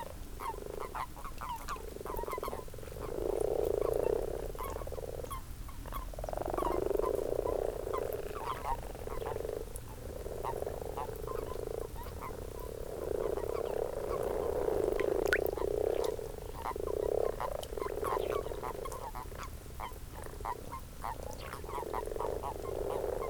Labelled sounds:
Common Frog (Rana temporaria)
- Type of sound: advertisement call